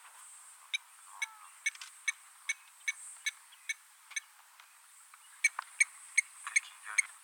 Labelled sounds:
Blacksmith Lapwing (Vanellus armatus)
- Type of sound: call
- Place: Ngorongoro, Arusha Region, Tanzania
- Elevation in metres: 1600
- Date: 2018-06-12 11:00